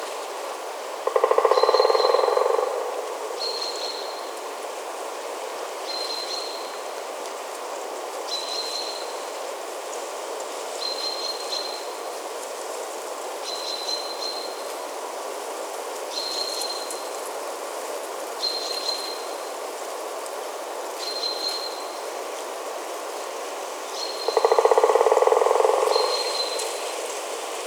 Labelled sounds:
Black Woodpecker (Dryocopus martius)
- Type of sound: drumming
- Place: Włodawa, włodawski, lubelskie, Poland
- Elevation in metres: 170
- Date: 2019-03-19 09:00